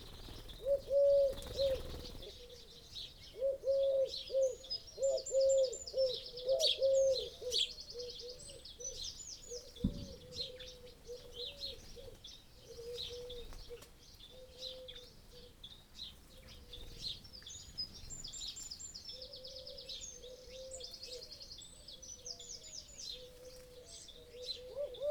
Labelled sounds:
House Sparrow (Passer domesticus)
- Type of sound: call